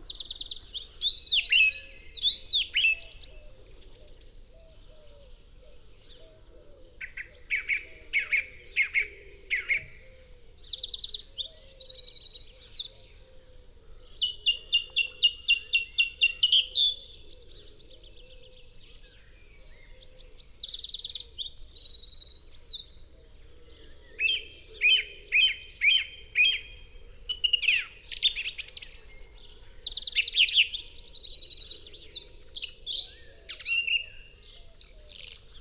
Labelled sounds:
Song Thrush (Turdus philomelos)